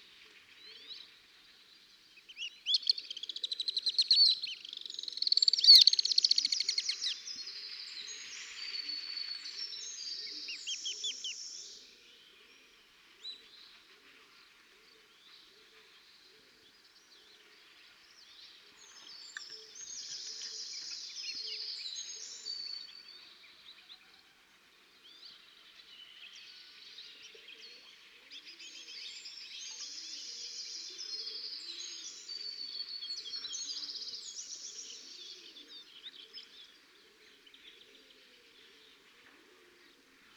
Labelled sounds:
Alpine Swift (Tachymarptis melba)